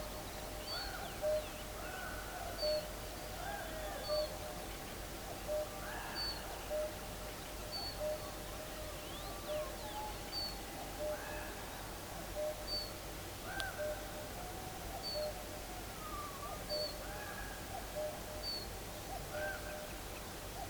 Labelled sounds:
Common Chiffchaff (Phylloscopus collybita)